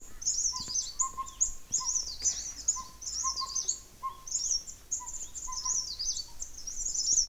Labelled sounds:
Collared Owlet (Taenioptynx brodiei)
- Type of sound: call
- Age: adult
- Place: Kalamuni Top, Munsyari, India
- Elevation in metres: 2700
- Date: 2019-11-26 11:35